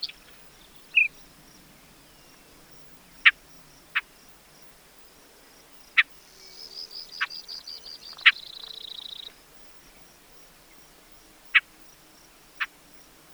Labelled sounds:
Sage Thrasher (Oreoscoptes montanus)